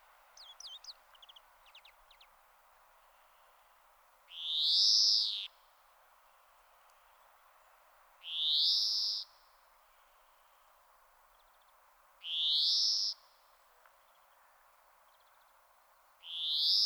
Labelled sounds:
European Greenfinch (Chloris chloris)
- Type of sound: song